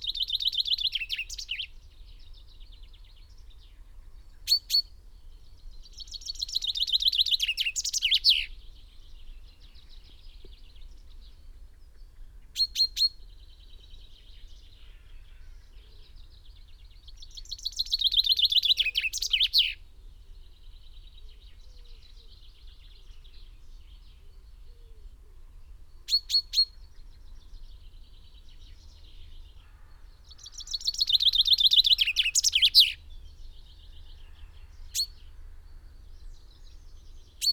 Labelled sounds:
Common Chaffinch (Fringilla coelebs)